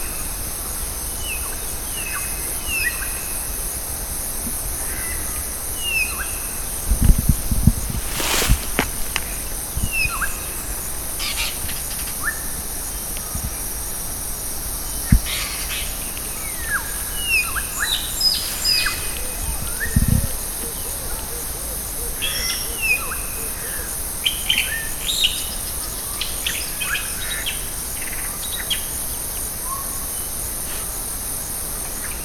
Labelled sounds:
White-eyed Starling (Aplonis brunneicapillus)